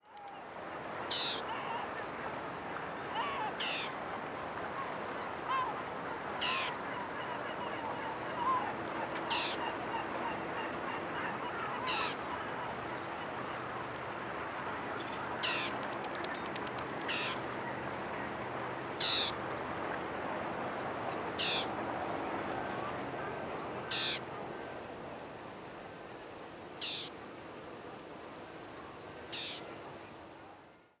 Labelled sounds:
Dartford Warbler (Curruca undata)
- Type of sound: call
- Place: Iles du Frioul, Marseille, Bouches-du-Rhône, Provence-Alpes-Côte d'Azur, France
- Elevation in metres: 10
- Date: 2015-10-31 11:30
- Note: The wing crackling is from Locusta (migratoris) cinerascens grasshopper. High-pass filter (500Hz, 6dB)